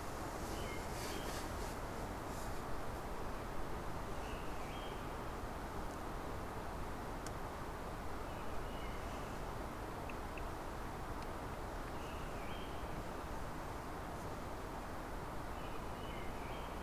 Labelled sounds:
Blakiston's Fish Owl (Bubo blakistoni)
- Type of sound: song